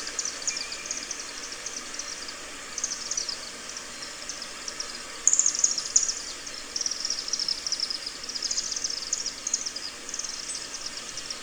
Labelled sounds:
Chimney Swift (Chaetura pelagica)
- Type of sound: call